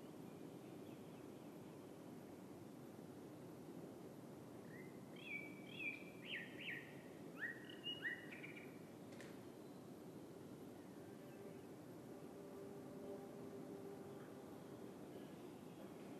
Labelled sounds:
Chinese Blackbird (Turdus mandarinus)